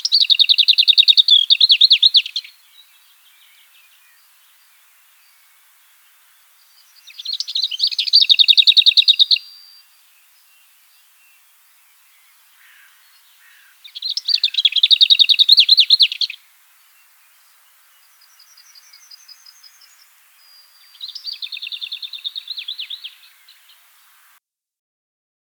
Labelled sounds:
Lesser Whitethroat (Curruca curruca)
- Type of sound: song